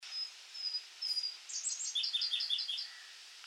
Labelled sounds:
Indian Blue Robin (Larvivora brunnea)
- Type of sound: song
- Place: Nr. Saljini Village, India
- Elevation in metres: 500
- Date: 2020-11-22 09:30